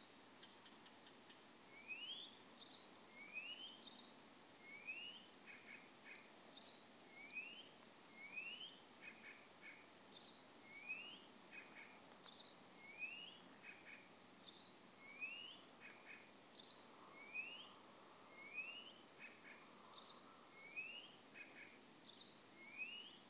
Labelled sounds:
Blyth's Reed Warbler (Acrocephalus dumetorum)
- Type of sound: song